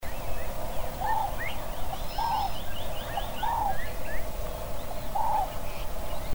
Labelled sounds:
Scaled Dove (Columbina squammata)
- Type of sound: call
- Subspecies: ridgwayi
- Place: Sabana Grande (aprox 20 km al W de la ciudad de Riohacha), Municipio Riohacha, La Guajira, Colombia
- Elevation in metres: 3
- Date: 2000-11-01